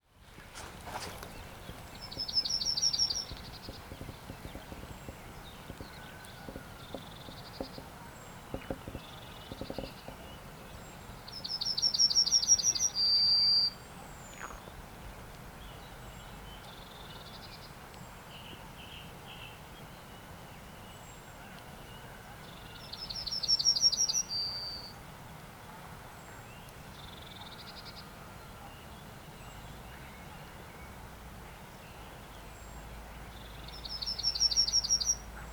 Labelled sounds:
Yellowhammer (Emberiza citrinella)
- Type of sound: call, flight call, song
- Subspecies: citrinella
- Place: Kokošovce, Prešov, Prešovský kraj, Slovakia
- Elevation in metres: 460
- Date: 2022-04-18 07:30